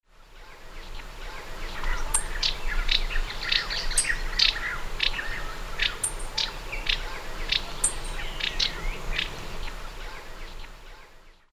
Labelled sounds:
Grey-and-gold Warbler (Myiothlypis fraseri)
- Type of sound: calls
- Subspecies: ochraceicrista
- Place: Manabí: N of Río Ayampe, Ecuador
- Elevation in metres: 10